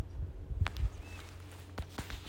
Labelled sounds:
European Golden Plover (Pluvialis apricaria)
- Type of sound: flight call
- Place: Skanör-Falsterbo, Vellinge Municipality, Skåne län, Sweden
- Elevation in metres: 0
- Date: 2023-09-13 06:56
- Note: Reminds me of Pacific golden plover! Watch out!